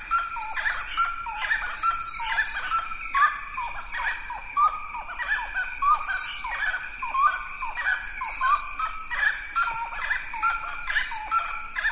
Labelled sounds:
Grey-cowled Wood Rail (Aramides cajaneus)